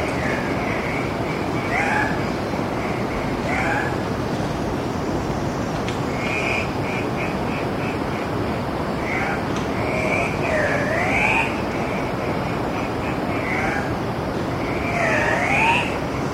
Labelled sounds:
Andean Cock-of-the-rock (Rupicola peruvianus)
- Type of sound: calling at lek